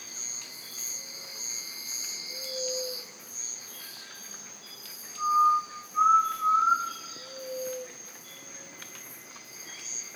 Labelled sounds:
Undulated Tinamou (Crypturellus undulatus)
- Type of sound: song